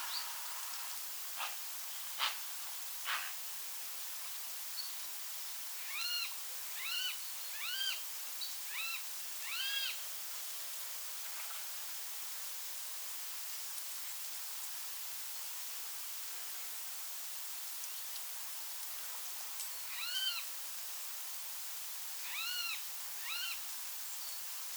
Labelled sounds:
Water Rail (Rallus aquaticus)
- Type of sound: call